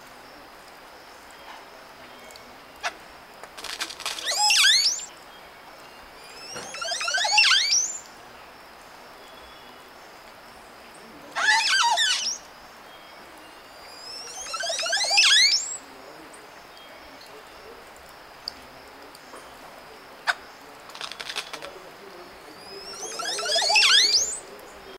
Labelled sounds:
Montezuma Oropendola (Psarocolius montezuma)
- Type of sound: song